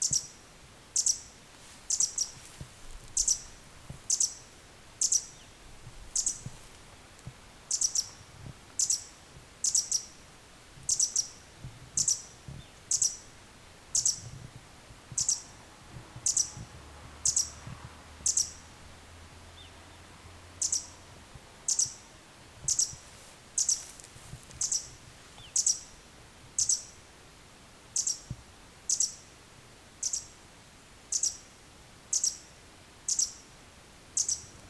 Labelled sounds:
Lesser Violetear (Colibri cyanotus)
- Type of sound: song